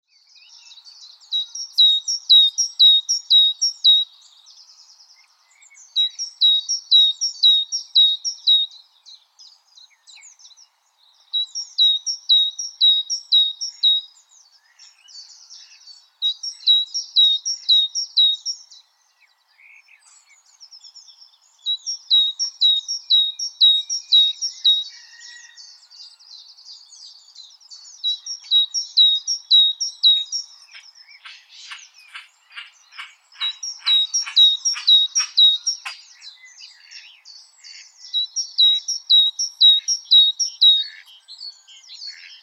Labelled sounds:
Great Tit (Parus major)
- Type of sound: song
- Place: Buytenpark west, Zoetermeer, ZH, Netherlands
- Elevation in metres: -5
- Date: 2014-04-04 07:05